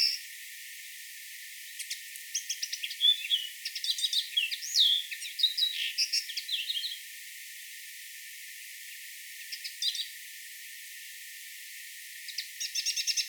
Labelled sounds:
Common Linnet (Linaria cannabina)
- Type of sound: song